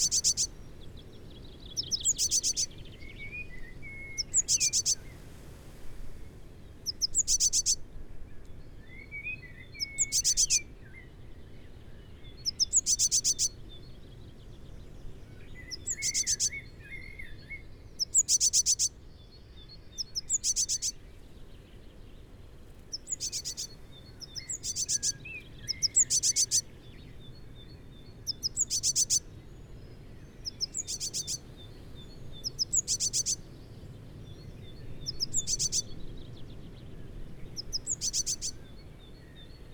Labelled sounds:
Eurasian Blue Tit (Cyanistes caeruleus)
- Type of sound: song